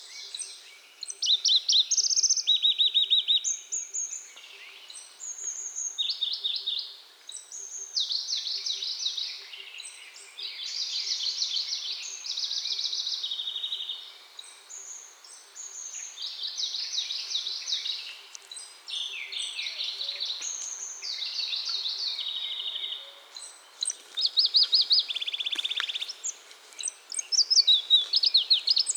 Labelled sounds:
Pallas's Leaf Warbler (Phylloscopus proregulus)
- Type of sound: song